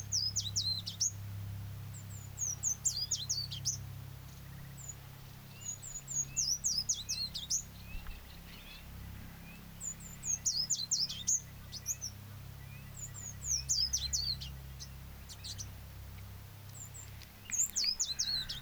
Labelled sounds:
Fairy Flycatcher (Stenostira scita)
- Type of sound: call